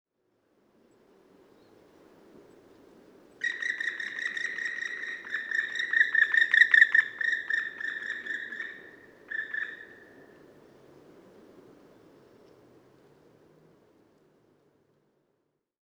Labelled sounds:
Black Woodpecker (Dryocopus martius)
- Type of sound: flight call
- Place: Gotland, Gotlands län, Sweden
- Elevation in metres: 30
- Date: 2018-07-08 12:55